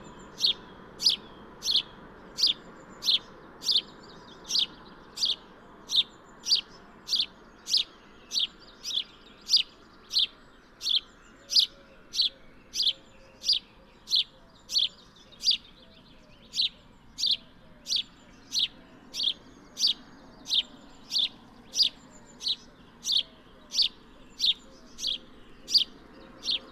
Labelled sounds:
House Sparrow (Passer domesticus)
- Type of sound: call
- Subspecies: domesticus
- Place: Ryedale District (near Helperthorpe), North Yorkshire, England, United Kingdom
- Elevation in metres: 80
- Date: 2022-04-22 05:33